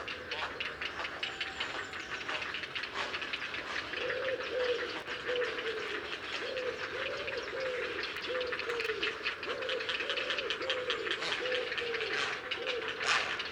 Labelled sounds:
Grey Heron (Ardea cinerea)
- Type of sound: call